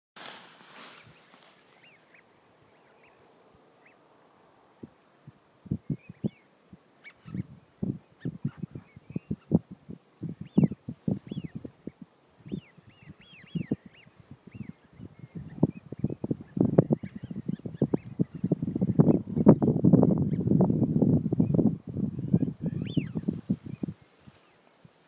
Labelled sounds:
Eurasian Wigeon (Mareca penelope)
- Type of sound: call
- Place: Caldecott, Leicestershire, England, United Kingdom
- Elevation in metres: 70
- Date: 2019-01-17 09:01